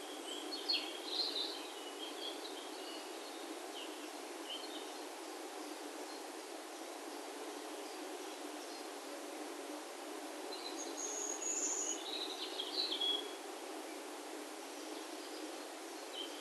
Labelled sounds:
European Robin (Erithacus rubecula)
- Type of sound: song